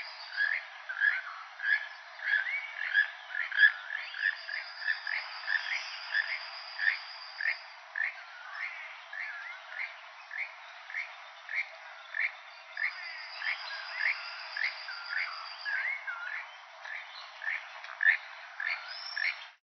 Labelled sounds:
Keel-billed Toucan (Ramphastos sulfuratus)
- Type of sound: call